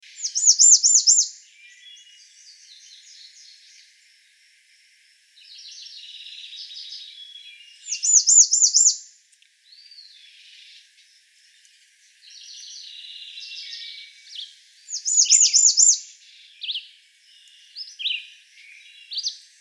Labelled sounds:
American Redstart (Setophaga ruticilla)
- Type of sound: song
- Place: Newton Hills SP, Lincoln Co., South Dakota, United States
- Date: 2007-06-10 09:20
- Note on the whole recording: song from a first cycle male